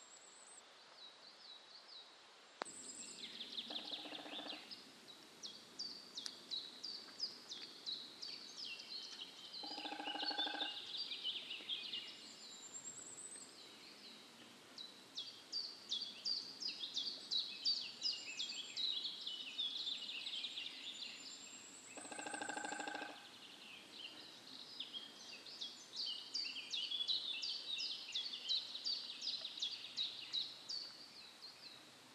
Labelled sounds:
Eurasian Three-toed Woodpecker (Picoides tridactylus)
- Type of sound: drumming